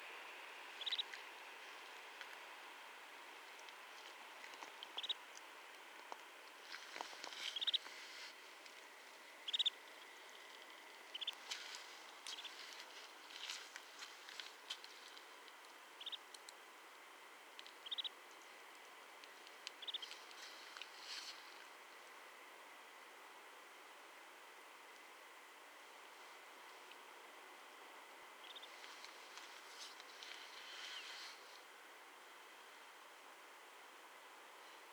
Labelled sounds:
Snow Bunting (Plectrophenax nivalis)
- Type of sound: flight call
- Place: Saint-Quentin-en-Tourmont, Somme, Picardy, France
- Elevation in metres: 10
- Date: 2018-12-27 09:00